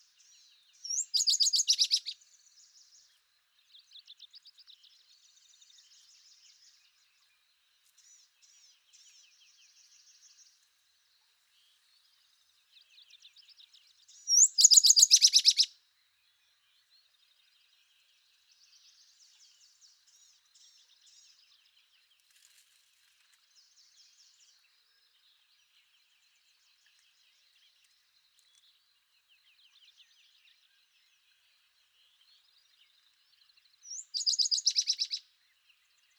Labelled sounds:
Oaxaca Sparrow (Aimophila notosticta)
- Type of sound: song
- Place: San Agustín Etla, San Agustín Etla, Oaxaca, Mexico
- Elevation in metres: 1800
- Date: 2023-05-06 06:34